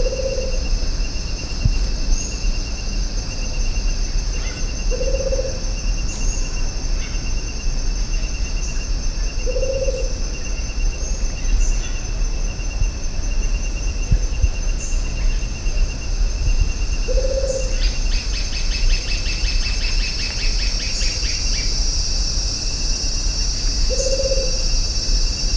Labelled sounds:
Rufous-capped Motmot (Baryphthengus ruficapillus)
- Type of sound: song